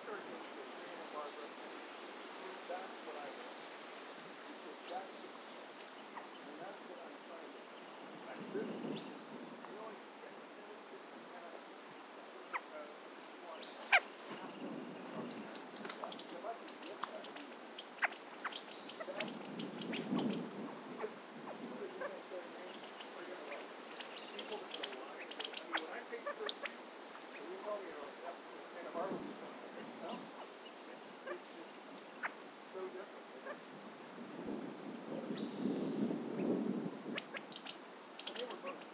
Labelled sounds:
California Quail (Callipepla californica)